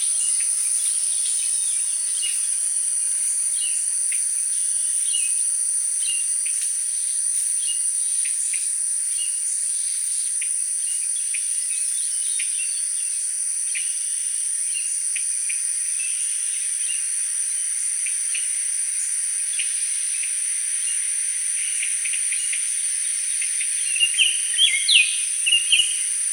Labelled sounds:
Baltimore Oriole (Icterus galbula)